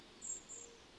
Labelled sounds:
Spotted Flycatcher (Muscicapa striata)
- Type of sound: call
- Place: Hensies, Hainaut, Wallonie, Belgium
- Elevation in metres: 20
- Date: 2020-09-03 09:00
- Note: Telinga Pro 5 + Mixpre 3, +10dB. HP Filter 1000Hz, -6dB